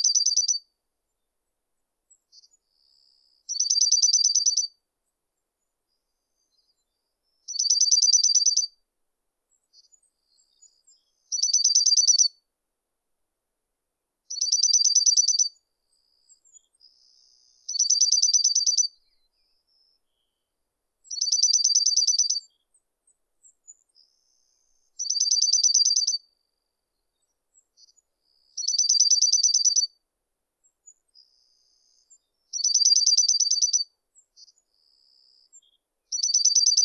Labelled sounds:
Dark-eyed Junco (Junco hyemalis)
- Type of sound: song